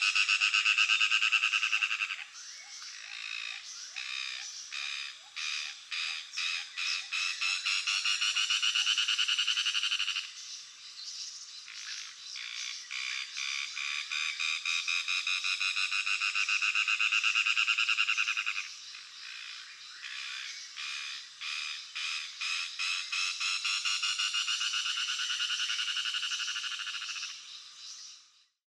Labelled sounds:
Fire-tufted Barbet (Psilopogon pyrolophus)
- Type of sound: song